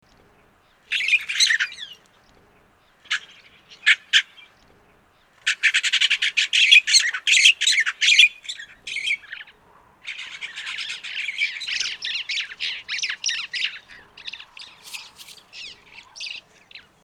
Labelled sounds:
Red-billed Buffalo Weaver (Bubalornis niger)
- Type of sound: call, song
- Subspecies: intermedius
- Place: Aledeghe WIldlife Reserve, Ethiopia
- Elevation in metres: 800
- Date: 2014-12-26 08:50
- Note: song and call from one of a pair of birds moving high through open, grazed acacia savanna